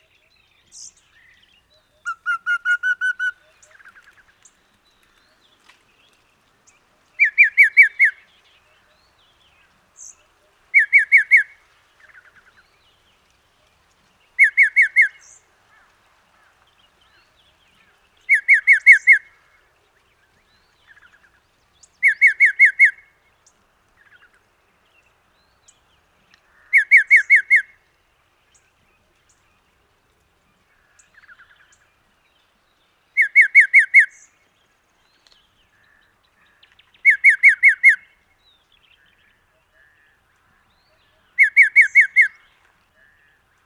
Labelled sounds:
Spotted Palm Thrush (Cichladusa guttata)
- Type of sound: song
- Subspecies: intercalans
- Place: Yabello - Mega Road, 26 km south of Yabello, Ethiopia
- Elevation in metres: 1500
- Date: 2015-01-07 08:30
- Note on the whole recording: natural vocalization; song from a bird perched prominently on a tall bush in dense thornscrub